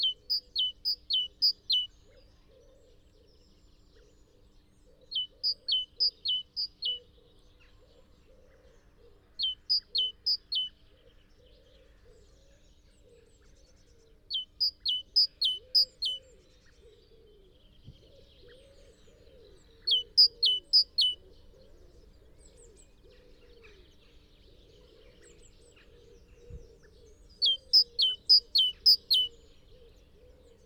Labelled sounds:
Great Tit (Parus major)
- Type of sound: call, song
- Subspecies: newtoni
- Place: Ryedale District (near Helperthorpe), North Yorkshire, England, United Kingdom
- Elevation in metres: 80
- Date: 2018-03-13 05:39